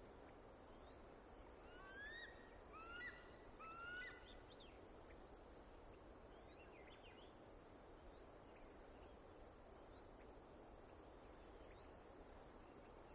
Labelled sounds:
Bald Eagle (Haliaeetus leucocephalus)
- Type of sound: call